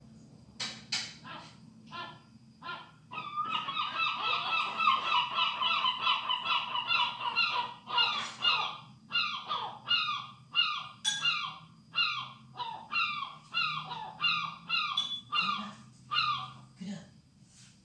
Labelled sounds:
European Herring Gull (Larus argentatus)
- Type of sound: duet
- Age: adult
- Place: Ylöjärvi (near Koskenperä), Tampere, Pirkanmaa, Finland
- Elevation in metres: 170
- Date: 2022-03-22 11:30